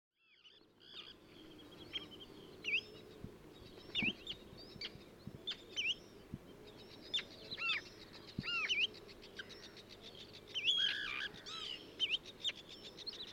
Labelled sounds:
Spotted Redshank (Tringa erythropus)
- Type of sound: call, flight call
- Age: juvenile
- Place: Hällögern; Västerbotten, Sweden
- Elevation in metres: 0
- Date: 2023-07-28 09:30
- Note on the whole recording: Calls from passage migrant